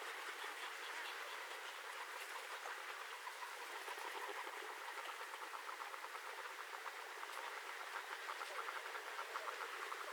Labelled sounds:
Antarctic Petrel (Thalassoica antarctica)